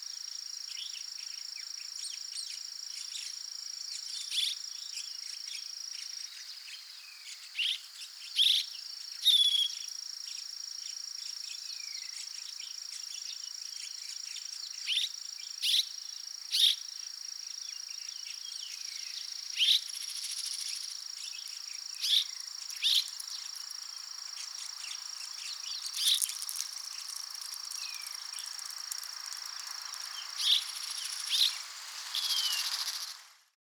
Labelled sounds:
Striated Swallow (Cecropis striolata)